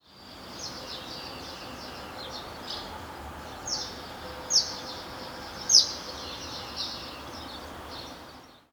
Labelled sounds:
Common House Martin (Delichon urbicum)
- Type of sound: flight call
- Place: Santa Maria, Mato Santo Espírito(near Tavira), Tavira, Faro, Portugal
- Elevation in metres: 30
- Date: 2020-04-09 07:31